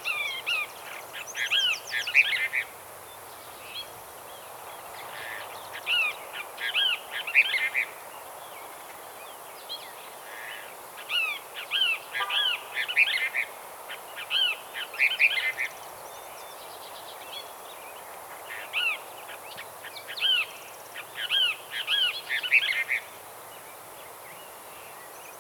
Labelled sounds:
Cassin's Kingbird (Tyrannus vociferans)
- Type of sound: song